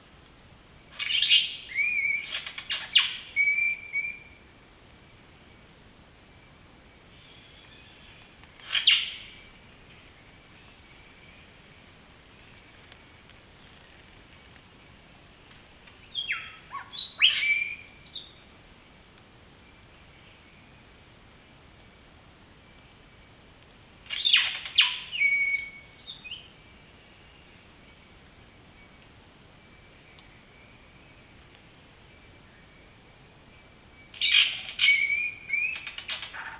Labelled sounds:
Tooth-billed Bowerbird (Scenopoeetes dentirostris)
- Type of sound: song